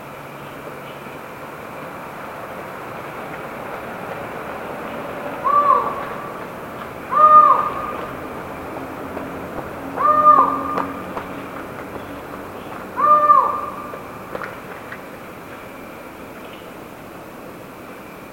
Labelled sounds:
Collared Forest Falcon (Micrastur semitorquatus)
- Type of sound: call